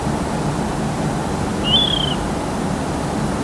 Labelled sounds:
Water Rail (Rallus aquaticus)
- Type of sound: nocturnal flight call
- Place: Massena (near Villeneuve-d'Ascq), Nord, Hauts-de-France, France
- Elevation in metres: 30
- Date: 2022-03-23 23:06